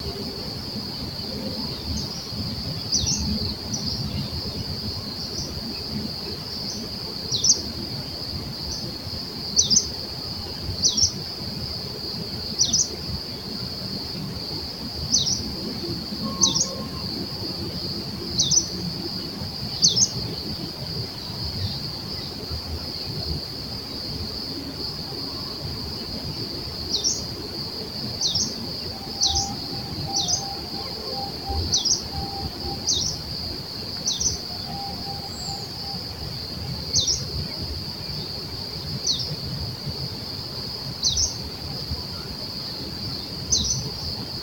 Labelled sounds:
Greenish Warbler (Phylloscopus trochiloides)
- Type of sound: call
- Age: adult
- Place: Chauma Farah, Mathura, Uttar Pradesh, India
- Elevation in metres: 170
- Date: 2021-10-22 07:30